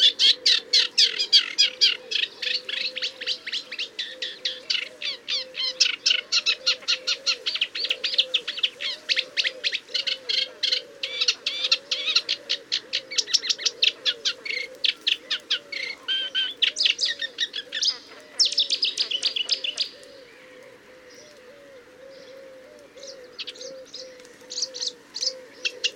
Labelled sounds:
Eurasian Reed Warbler (Acrocephalus scirpaceus)
- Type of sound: song